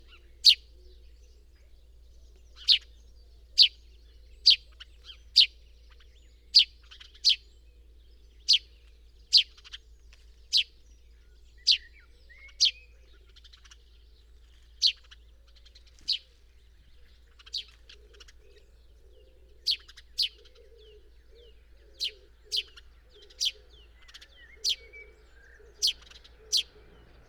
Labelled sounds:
Eurasian Tree Sparrow (Passer montanus)
- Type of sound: call
- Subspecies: montanus
- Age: adult
- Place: Ryedale District, (near Helperthorpe) North Yorkshire, England, United Kingdom
- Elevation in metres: 80
- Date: 2020-07-01 08:48